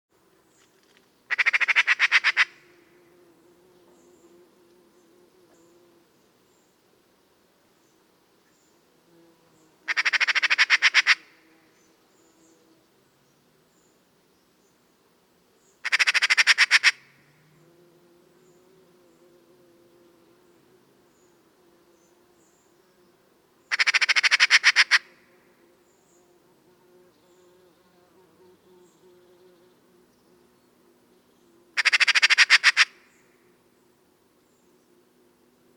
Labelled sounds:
Eurasian Magpie (Pica pica)
- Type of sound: call
- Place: Källedalen, Fröstorp, Tibro, Västergötland, Sweden
- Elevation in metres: 140
- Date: 2011-07-25 19:33